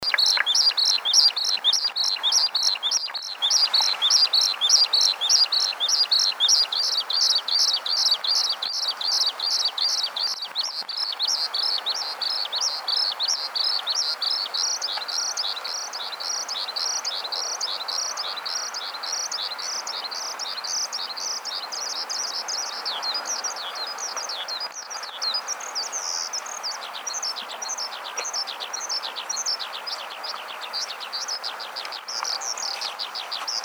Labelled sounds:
Oriental Skylark (Alauda gulgula)
- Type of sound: flight call, song
- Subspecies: weigoldi
- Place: Jin Tang Lake, Xiangshan District, Hsinchu City, Taiwan
- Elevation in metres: 0
- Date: 2014-05-08 19:15